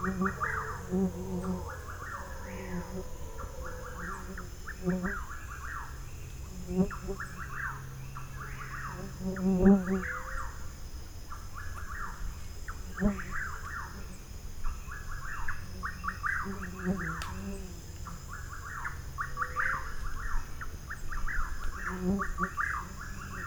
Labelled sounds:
Rufous Nightjar (Antrostomus rufus)